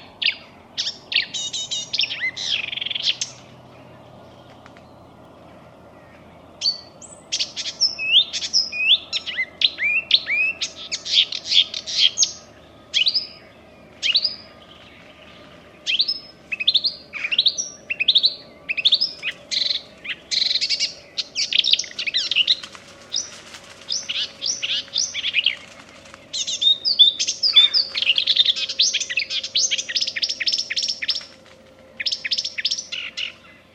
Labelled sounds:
Marsh Warbler (Acrocephalus palustris)
- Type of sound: song